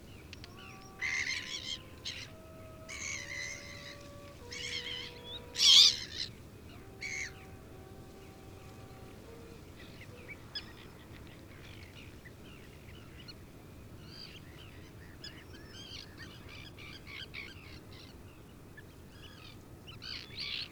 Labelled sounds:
Common Tern (Sterna hirundo)
- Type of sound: call
- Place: Séné, Morbihan, Bretagne, France
- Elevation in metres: 0
- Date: 1992-08-20 12:00
- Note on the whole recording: Common tern call ... not filtered ... parabolic ... and a trumpet player